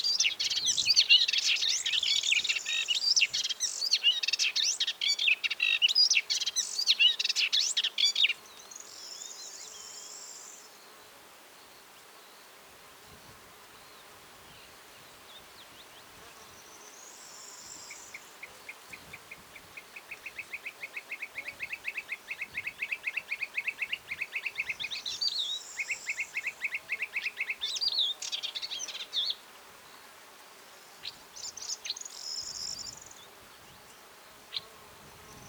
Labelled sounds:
Melodious Warbler (Hippolais polyglotta)
- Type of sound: song